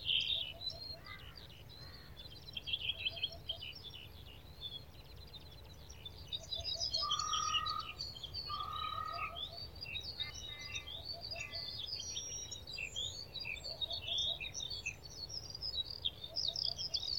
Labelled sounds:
Eurasian Hoopoe (Upupa epops)
- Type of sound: song
- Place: Telpost Brobbelbies Zuid (Voorjaar) (near Uden), Landerd, Noord-Brabant, Netherlands
- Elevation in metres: 20
- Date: 2022-04-27 07:33